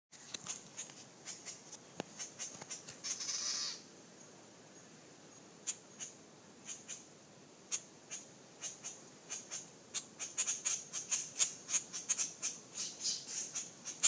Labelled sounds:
Fiji Shrikebill (Clytorhynchus vitiensis)
- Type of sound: alarm call, call
- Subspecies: powelli
- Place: Mt. Tumutumu Summit, Ofu, Manu'a, United States
- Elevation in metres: 480
- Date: 2016-03-04 16:30
- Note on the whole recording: Three birds foraging and issuing alarm/scold type calls likely due to my proximity. At about 1:00 a fourth shrikebill comes onto the scene and a brief aggressive/territorial interaction takes place